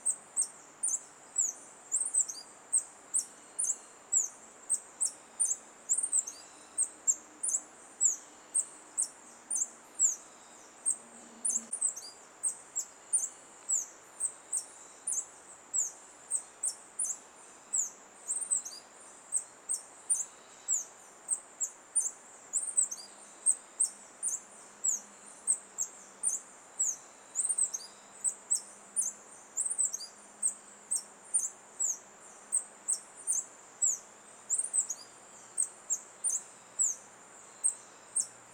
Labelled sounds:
Stripe-throated Hermit (Phaethornis striigularis)
- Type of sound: song
- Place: Provincia de Puntarenas, Costa Rica
- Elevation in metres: 30
- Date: 2018-12-02 10:00
- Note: Identify by Dan Lane. ME66+H5N